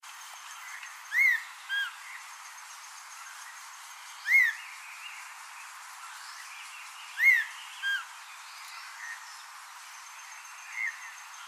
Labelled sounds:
Large-headed Flatbill (Ramphotrigon megacephalum)
- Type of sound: call
- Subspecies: megacephalum
- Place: Red Trail, Reserva Ecologica Guapiaçu, Brazil
- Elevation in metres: 900
- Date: 2015-11-29 07:50